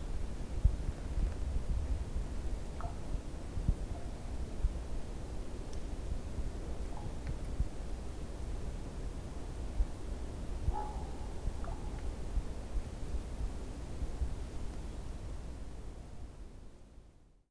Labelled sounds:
Northern Raven (Corvus corax)